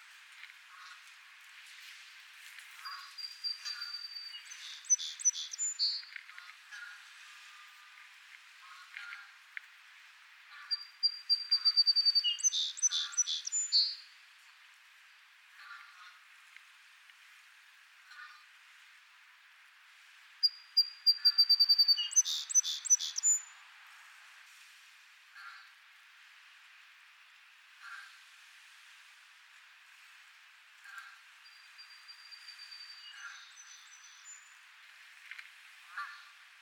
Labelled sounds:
Song Sparrow (Melospiza melodia)
- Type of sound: song